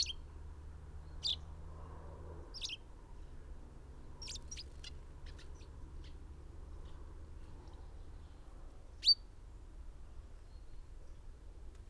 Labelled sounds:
Eurasian Tree Sparrow (Passer montanus)
- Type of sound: call, flight call
- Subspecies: montanus
- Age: adult
- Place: Ryedale Disrict, (near Helperthorpe), North Yorkshire, England, United Kingdom
- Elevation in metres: 80
- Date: 2021-01-26 09:03